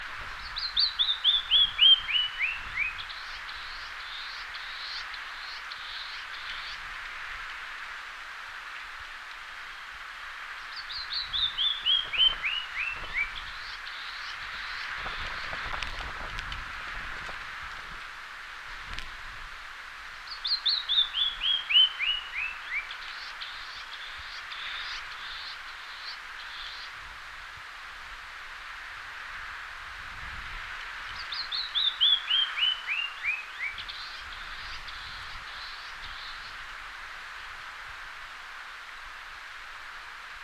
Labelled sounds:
Canyon Wren (Catherpes mexicanus)
- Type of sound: song
- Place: Madera Canyon area, AZ, United States
- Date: 2007-02-16 15:40
- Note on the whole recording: ID certainty 100%. (Archiv. tape 500 side A track 222 seq. B)